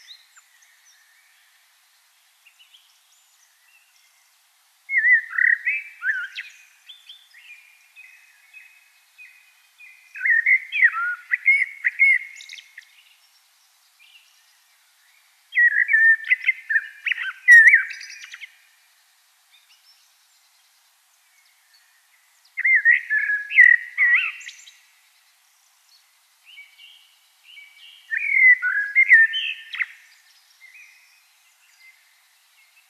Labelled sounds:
Common Blackbird (Turdus merula)
- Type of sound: song